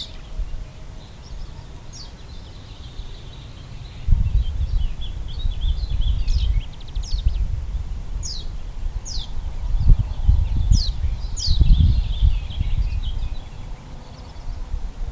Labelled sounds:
Common House Martin (Delichon urbicum)